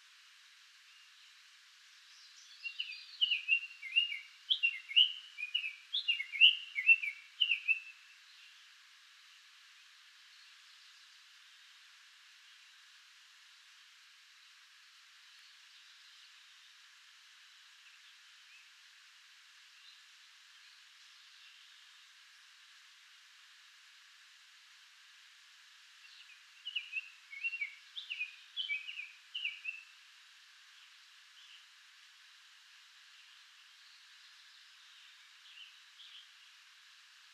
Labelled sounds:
Summer Tanager (Piranga rubra)
- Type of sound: song